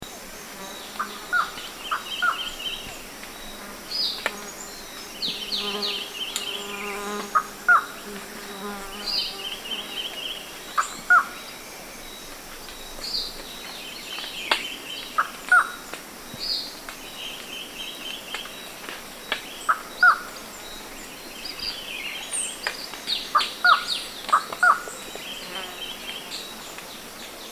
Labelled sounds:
Manu Antbird (Cercomacra manu)
- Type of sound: song
- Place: Dois Irmãos do Tocantins, Tocantins, Brazil
- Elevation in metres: 240
- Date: 2016-03-06 08:00
- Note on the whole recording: Other species not identified singing in the background